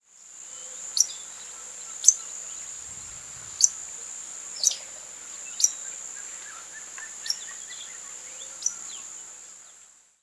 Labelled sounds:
Amazonian Black Tyrant (Knipolegus poecilocercus)
- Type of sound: call
- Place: Finca La Bretaña, Vereda Guaracuara, San Luis de Palenque, Casanare, Colombia
- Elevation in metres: 190
- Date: 2012-07-07 08:15